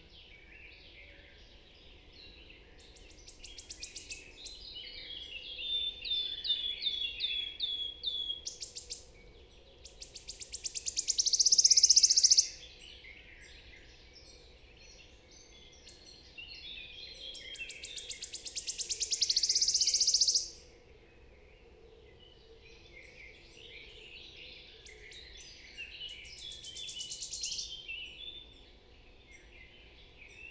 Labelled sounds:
Wood Warbler (Phylloscopus sibilatrix)
- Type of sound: song